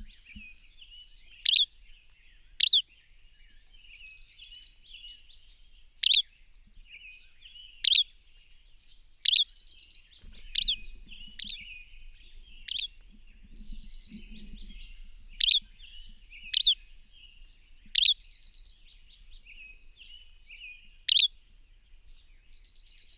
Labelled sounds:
Buff-breasted Flycatcher (Empidonax fulvifrons)
- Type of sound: dawn song